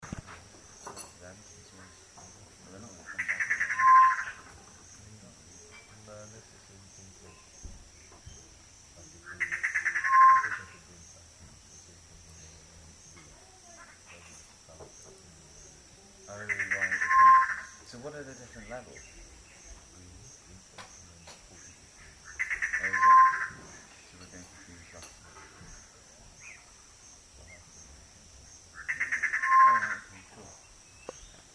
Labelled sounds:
Swamp Boubou (Laniarius bicolor)
- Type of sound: call, duet
- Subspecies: sticturus
- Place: Selinda Reserve, near Linyanti Swamps, Botswana
- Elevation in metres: 1000
- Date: 2011-03-24 07:17
- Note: The male bird gives the flute-like whistle, the female accompanies with the cackling sound like two pebble stones knocking together